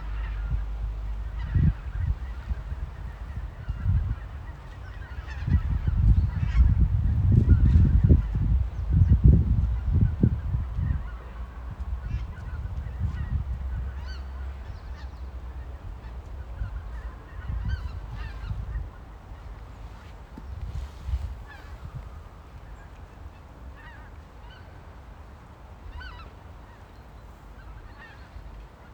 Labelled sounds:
Greater White-fronted Goose (Anser albifrons)
- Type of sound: flight call